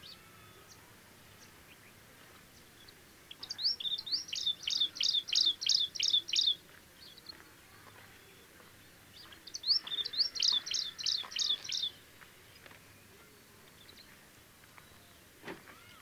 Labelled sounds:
Rufous-fronted Prinia (Prinia buchanani)